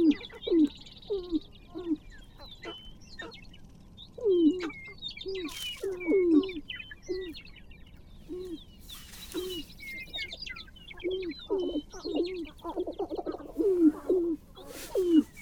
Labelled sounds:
Sharp-tailed Grouse (Tympanuchus phasianellus)
- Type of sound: lekking